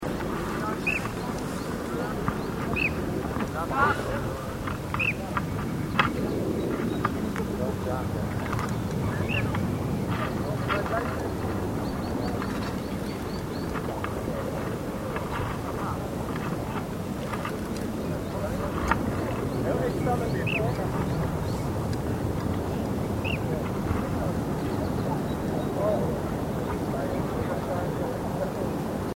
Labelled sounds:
Blue-cheeked Bee-eater (Merops persicus)
- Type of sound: flight call
- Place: Castricum Dunes, Netherlands
- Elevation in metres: 0
- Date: 2010-08-16 14:12
- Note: Major rarity in The Netherlands. First recording of this species from this country. Above bird ringing station; playbacks from there can be heard in the background